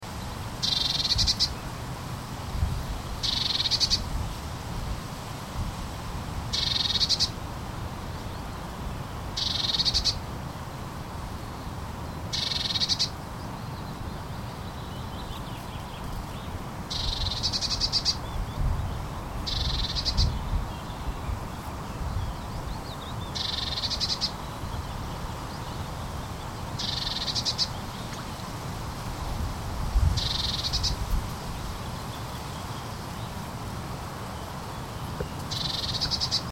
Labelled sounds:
Eurasian Blue Tit (Cyanistes caeruleus)
- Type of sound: Call
- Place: Fysingen, Uppland, Sweden
- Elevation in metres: 0
- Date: 2008-06-08 9:00
- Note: Exited bird